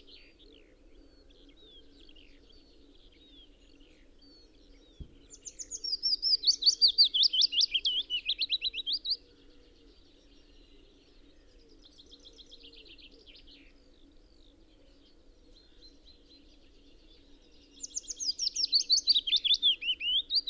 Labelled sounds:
Willow Warbler (Phylloscopus trochilus)
- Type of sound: song